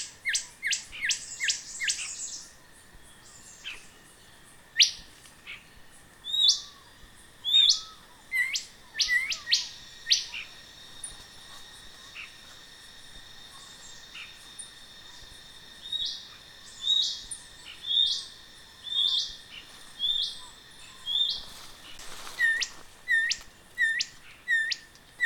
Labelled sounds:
Regent Whistler (Pachycephala schlegelii)
- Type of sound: call